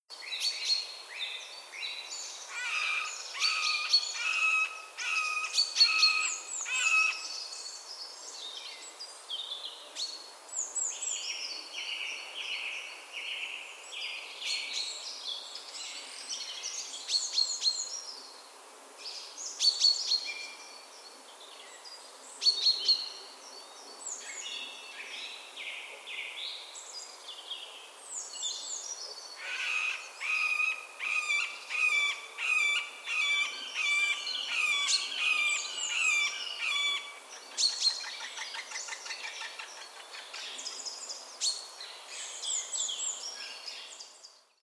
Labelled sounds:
Middle Spotted Woodpecker (Dendrocoptes medius)
- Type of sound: call, song
- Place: Montamisé, Vienne, Nouvelle-Aquitaine, France
- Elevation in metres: 120
- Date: 2020-02-14 10:00